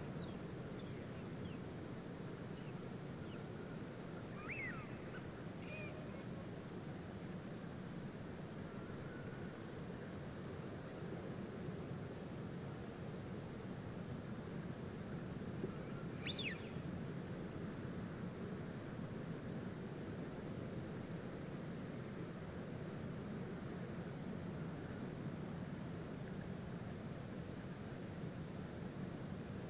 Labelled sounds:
Redwing (Turdus iliacus)
- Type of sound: nocturnal flight call